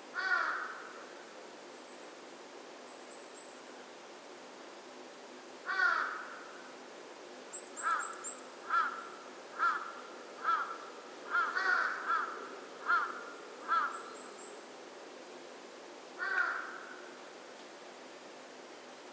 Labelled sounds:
Large-billed Crow (Corvus macrorhynchos)